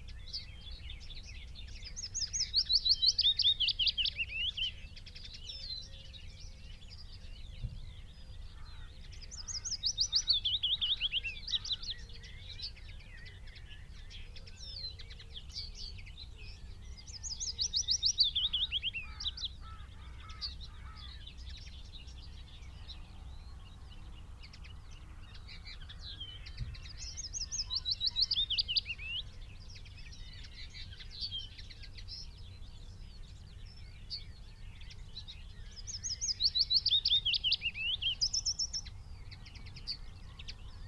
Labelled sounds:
Willow Warbler (Phylloscopus trochilus)
- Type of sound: song